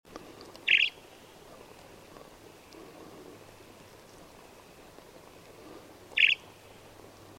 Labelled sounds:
Orange-cheeked Honeyeater (Oreornis chrysogenys)
- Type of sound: call
- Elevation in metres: 3100
- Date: 2015-06-16 07:30